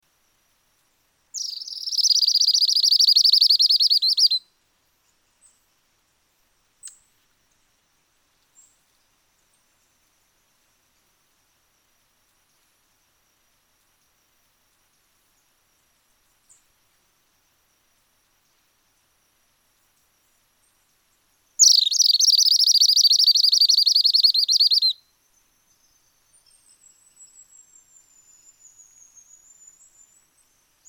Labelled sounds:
Foothill Elaenia (Myiopagis olallai)
- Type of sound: song
- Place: Wildsumaco, 5km NW Guagua Sumaco, Napo, Ecuador
- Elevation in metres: 1450
- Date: 2011-01-26 15:30